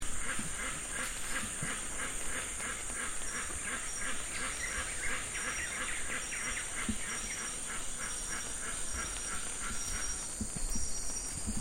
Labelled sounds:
White-thighed Hornbill (Bycanistes albotibialis)
- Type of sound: song
- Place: Lobeke National park, Gran Savanna camp, Cameroon
- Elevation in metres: 400
- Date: 2019-03-14 17:00
- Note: Same group as XC492354. But one minute later